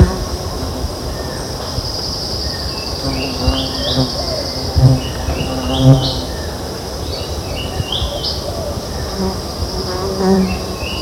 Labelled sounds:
Grey-throated Leaftosser (Sclerurus albigularis)
- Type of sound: song